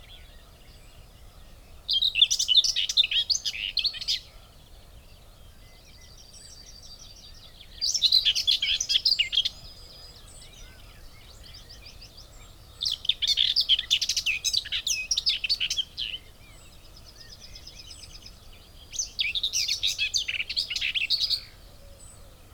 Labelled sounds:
Common Whitethroat (Curruca communis)
- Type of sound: song
- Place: Ryedale District (near Helperthorpe), North Yorkshire, England, United Kingdom
- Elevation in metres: 80
- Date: 2018-07-03 04:15
- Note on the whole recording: Whitethroat song ... not filtered ... open lavaliers clipped to T bar on mini tripod ... background noise